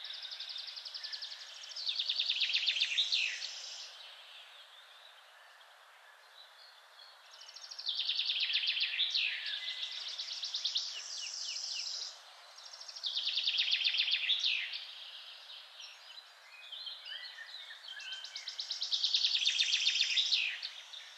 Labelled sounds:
Common Chaffinch (Fringilla coelebs)
- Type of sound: song